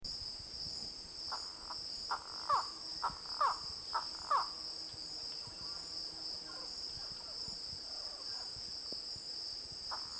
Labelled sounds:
Manu Antbird (Cercomacra manu)
- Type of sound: call, song
- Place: Cristalino Jungle Lodge, MT, Brazil
- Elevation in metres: 260
- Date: 2013-09-12 17:00
- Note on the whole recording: Calling from canopy of Guadua bamboo forest